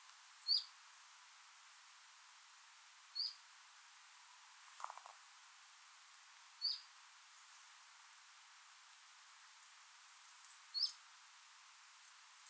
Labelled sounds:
Common Chiffchaff (Phylloscopus collybita)
- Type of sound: call
- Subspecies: tristis
- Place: Naturerlebniszentrum Blumberger Mühle, Germany
- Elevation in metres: 40
- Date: 2023-11-27 15:19